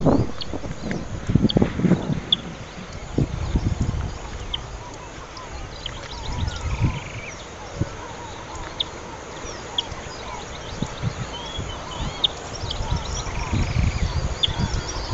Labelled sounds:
Rusty-flanked Crake (Laterallus levraudi)
- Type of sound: call
- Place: Bachaquero, Venezuela
- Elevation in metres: 10
- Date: 2011-03-15